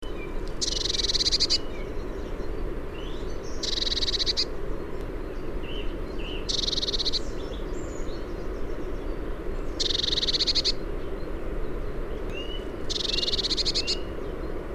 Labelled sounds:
Eurasian Blue Tit (Cyanistes caeruleus)
- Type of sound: call
- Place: F65 - GEDRE, Ayrues, France
- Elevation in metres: 1200
- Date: 2010-06-02
- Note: With the rumbling of the mountain stream